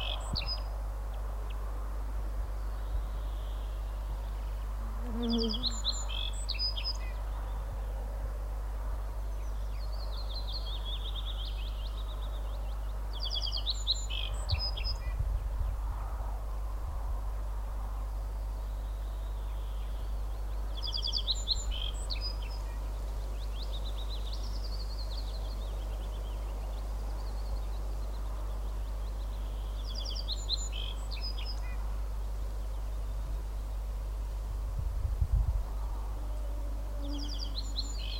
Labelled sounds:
Little Bunting (Emberiza pusilla)
- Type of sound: song